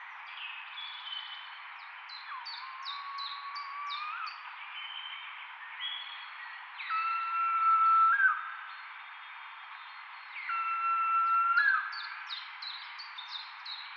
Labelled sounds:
Short-toed Snake Eagle (Circaetus gallicus)
- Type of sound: call
- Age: adult
- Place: Quinçay, Vienne, Nouvelle-Aquitaine, France
- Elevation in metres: 130
- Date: 2020-04-09 09:45